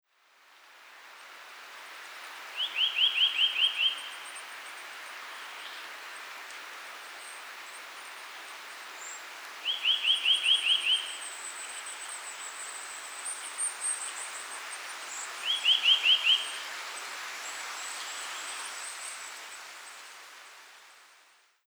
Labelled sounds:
Eurasian Nuthatch (Sitta europaea)
- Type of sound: song
- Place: Naturpark Stromberg-Heuchelberg, Baden-Württemberg, Germany
- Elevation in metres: 280
- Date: 2015-01-11
- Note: Mixed forest. Late morning. Windy